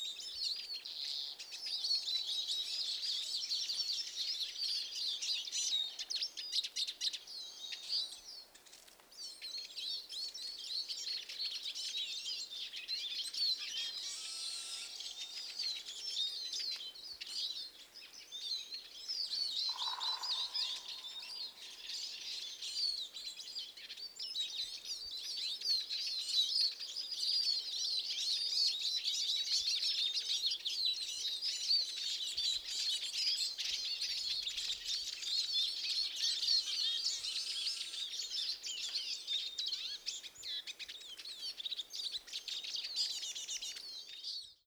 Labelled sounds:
Eurasian Siskin (Spinus spinus)